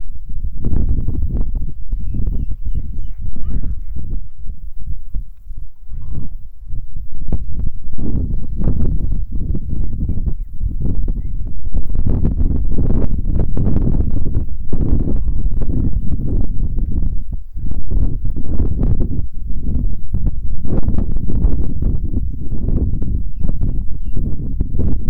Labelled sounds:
Mute Swan (Cygnus olor)
- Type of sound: call
- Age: adult, juvenile
- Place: Great Britain (near Bournemouth), Dorset, England, United Kingdom
- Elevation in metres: 0
- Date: 2020-07-07 09:30
- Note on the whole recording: Unmodified recording using Tascam DR-05x Juv and adults contact calling from the harbour